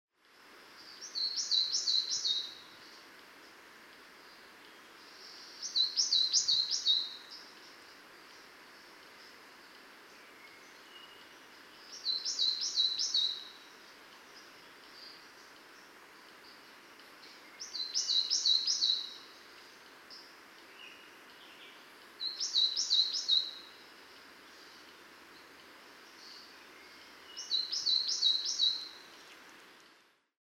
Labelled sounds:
Yellow-throated Woodland Warbler (Phylloscopus ruficapilla)
- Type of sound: song
- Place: Magamba forest reserve, Tanga, Tanzania
- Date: 2019-11-02 15:00